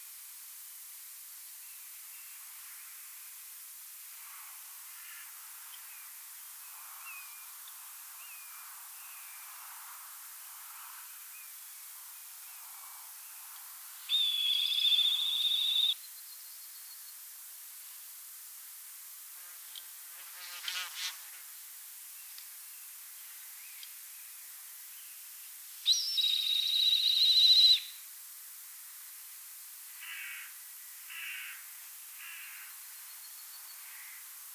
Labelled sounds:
Black Kite (Milvus migrans)